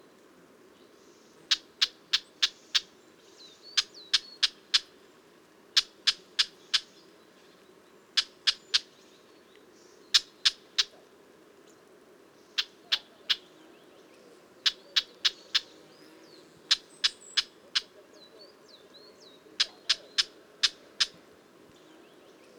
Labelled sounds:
Red-backed Shrike (Lanius collurio)
- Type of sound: alarm call
- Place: Penderi, Valles pagasts, Latvia
- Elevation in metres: 40
- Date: 2006-07-30 05:47